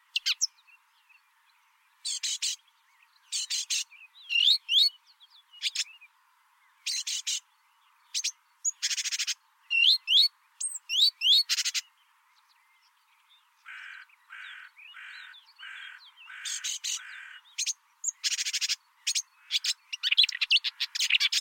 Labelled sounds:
Marsh Warbler (Acrocephalus palustris)
- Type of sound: song